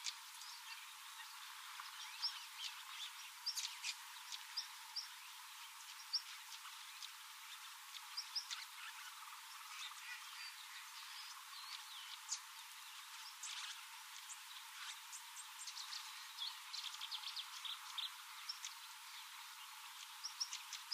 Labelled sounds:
European Stonechat (Saxicola rubicola)